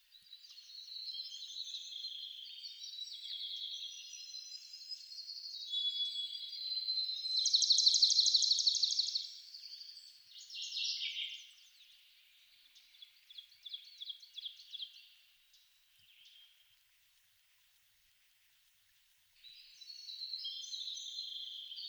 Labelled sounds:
Swamp Sparrow (Melospiza georgiana)
- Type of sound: song